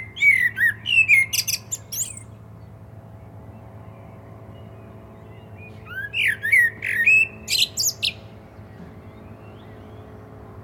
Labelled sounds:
Common Blackbird (Turdus merula)
- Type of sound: song